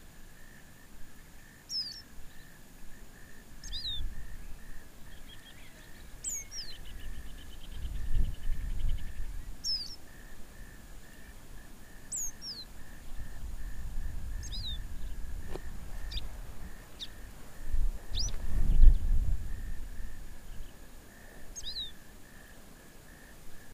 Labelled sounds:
Pearly-bellied Seedeater (Sporophila pileata)
- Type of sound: song